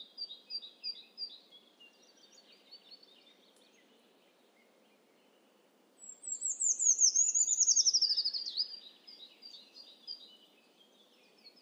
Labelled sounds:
Eurasian Treecreeper (Certhia familiaris)
- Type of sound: song